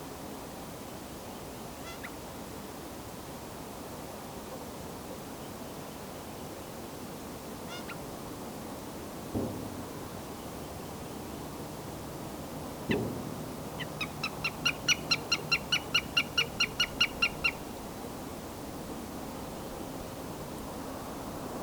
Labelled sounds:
Eurasian Jay (Garrulus glandarius)
- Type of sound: song